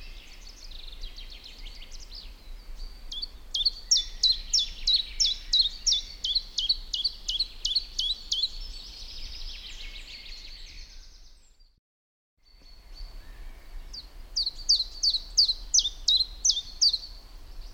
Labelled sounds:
Common Chiffchaff (Phylloscopus collybita)
- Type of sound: song